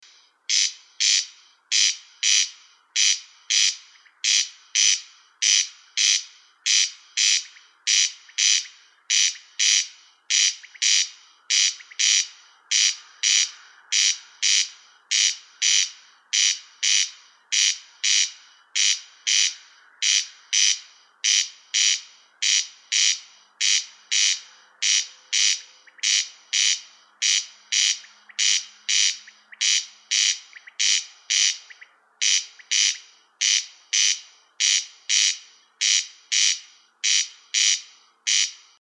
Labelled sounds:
Corn Crake (Crex crex)
- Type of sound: song
- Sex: male
- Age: adult
- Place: Plenninge, Uppsala län, Sweden
- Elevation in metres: 20
- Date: 2020-06-14 00:30
- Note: Marantz PMD 661, Sennheizer MKH 416, Blimp. Due to trafic sounds from highway, noice reduction is made in Adobe Audition, reducing lower frequencies 0-1kHz. This Bird arrived 9 june 2020 and has been calling all nights between 22-04, with only short pauses